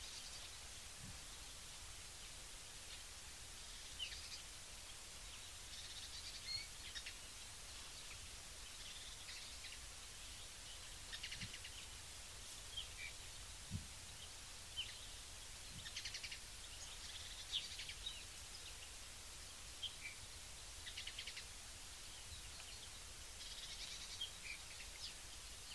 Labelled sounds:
Common Linnet (Linaria cannabina)